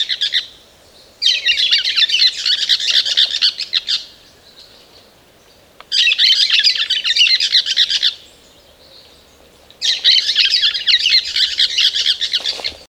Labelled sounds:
Orange-chinned Parakeet (Brotogeris jugularis)
- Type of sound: call